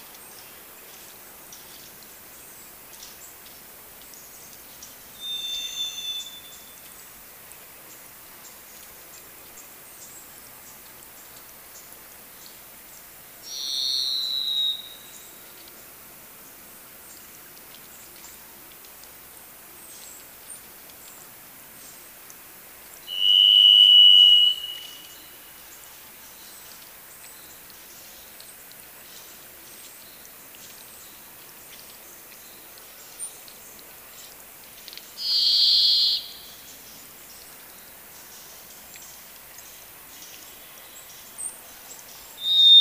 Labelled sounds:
Varied Thrush (Ixoreus naevius)
- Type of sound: song